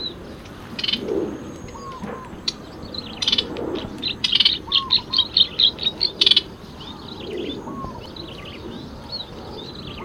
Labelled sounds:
Oriental Reed Warbler (Acrocephalus orientalis)
- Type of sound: call
- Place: Lat Krabang, Thailand
- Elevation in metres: 0
- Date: 2020-01-01 07:00